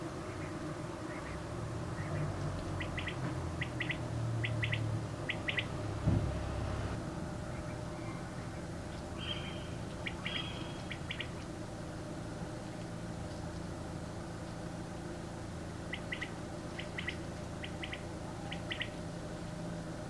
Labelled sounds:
Common Quail (Coturnix coturnix)
- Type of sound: nocturnal flight call
- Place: Coudray, Mayenne, Pays de la Loire, France
- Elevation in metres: 70
- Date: 2021-07-12 05:30